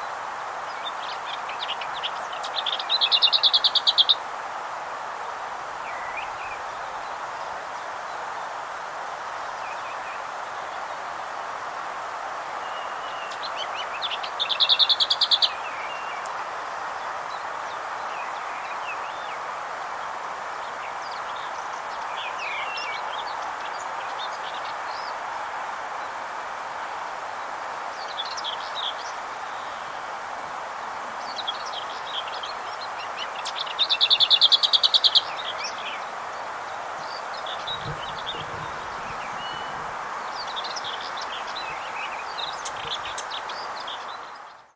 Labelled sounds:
Lesser Whitethroat (Curruca curruca)